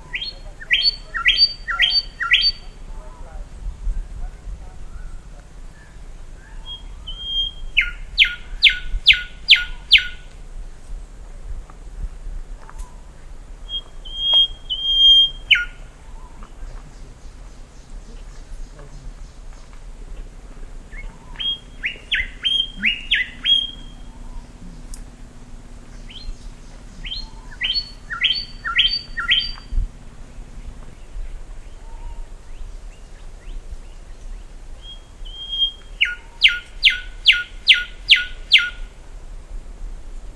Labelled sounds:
Rusty-breasted Whistler (Pachycephala fulvotincta)
- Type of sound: song